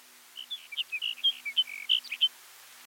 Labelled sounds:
Sagebrush Sparrow (Artemisiospiza nevadensis)
- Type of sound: song
- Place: Mosca, Alamosa County, Colorado, United States
- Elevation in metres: 2400
- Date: 2019-03-16 09:43
- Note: Low-frequency airplane noise filtered out